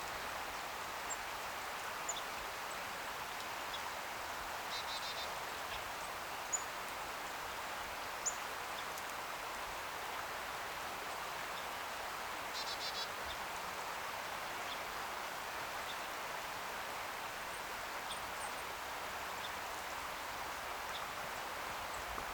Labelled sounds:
Carolina Chickadee (Poecile carolinensis)
- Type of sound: call
- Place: Valley Forge National Historical Park, Montgomery County, Pennsylvania, United States
- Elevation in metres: 60
- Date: 2017-01-14 15:08